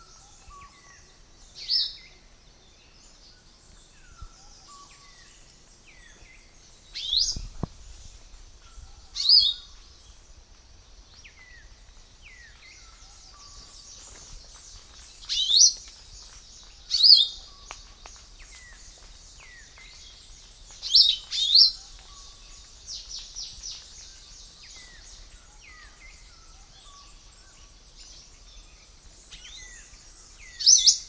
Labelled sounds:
Principe Seedeater (Crithagra rufobrunnea)
- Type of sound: call
- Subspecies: thomensis
- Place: Bom Successo, Sao Tome
- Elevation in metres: 1200
- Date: 2016-08-16 07:30